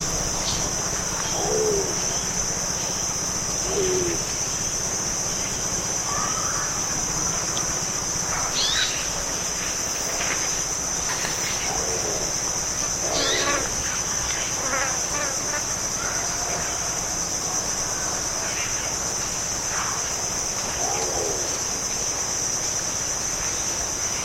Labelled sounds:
Grey Imperial Pigeon (Ducula pickeringii)
- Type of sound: call
- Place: Mantanani Resort, Pulau Mantanani Besar, Sabah, Borneo, Malaysia
- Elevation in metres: 20
- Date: 2013-08-27 08:30